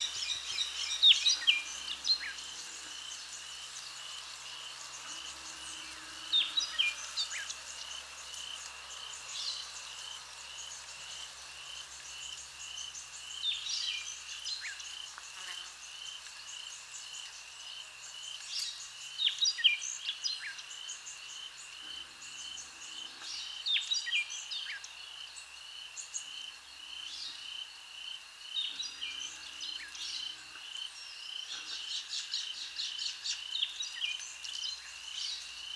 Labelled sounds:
Orange-billed Nightingale-Thrush (Catharus aurantiirostris)
- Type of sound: song
- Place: Las Carretas, San Dionisio Ocotepec, Oaxaca, Mexico
- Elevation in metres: 1700
- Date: 2021-07-29 10:00